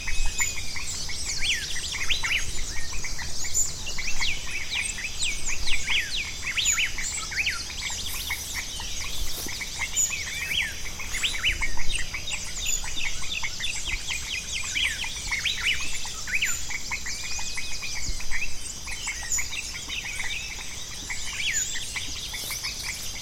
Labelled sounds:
Rufous-browed Peppershrike (Cyclarhis gujanensis)
- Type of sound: song
- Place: Guaduas, Cundinamarca, Colombia
- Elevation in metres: 850
- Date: 2017-04-12 07:00
- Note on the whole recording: Same individual as XC388405. Also Scinax ruber at background